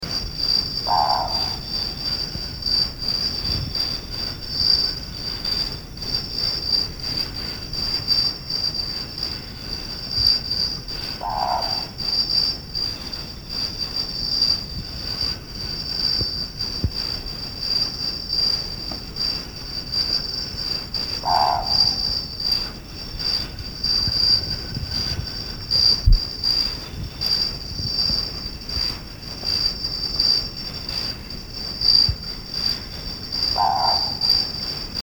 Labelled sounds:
Moluccan Scops Owl (Otus magicus)
- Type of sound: song
- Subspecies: leucospilus
- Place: Halmahera; near Domato (Kali Batu Putih), Indonesia
- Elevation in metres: 200